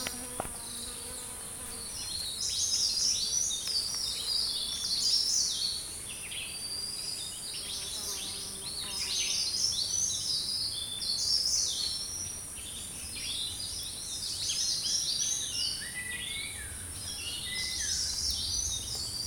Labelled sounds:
Mountain Leaf Warbler (Phylloscopus trivirgatus)
- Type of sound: song
- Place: ijen east java, Indonesia
- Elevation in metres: 1400
- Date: 2017-09-06 09:30